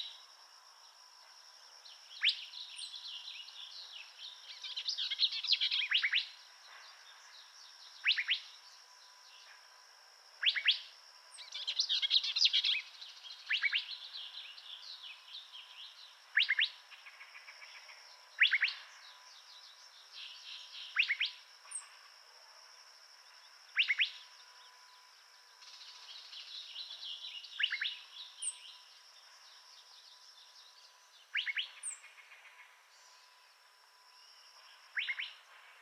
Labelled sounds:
Curve-billed Thrasher (Toxostoma curvirostre)
- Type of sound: call